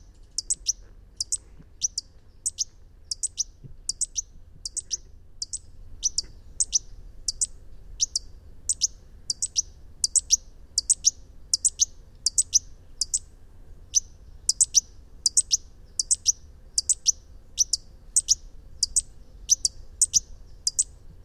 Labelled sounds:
Mexican Violetear (Colibri thalassinus)
- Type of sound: song